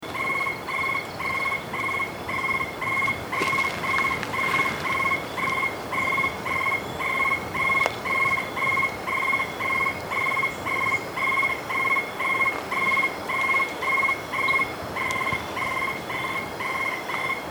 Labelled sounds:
Tatama Tapaculo (Scytalopus alvarezlopezi)
- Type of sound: song
- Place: RNA Las Tangaras, Choco, Colombia
- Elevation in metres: 750
- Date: 2014-03-06 08:00